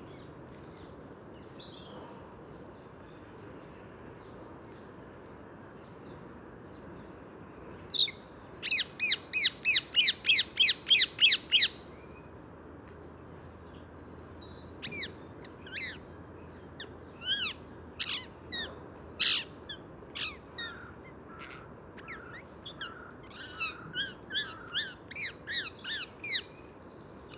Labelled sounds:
Rose-ringed Parakeet (Psittacula krameri)
- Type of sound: song